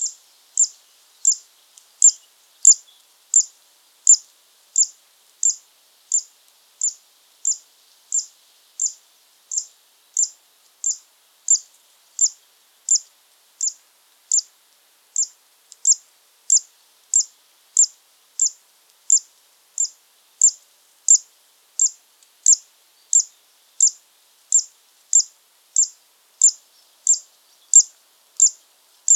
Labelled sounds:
Zitting Cisticola (Cisticola juncidis)
- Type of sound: song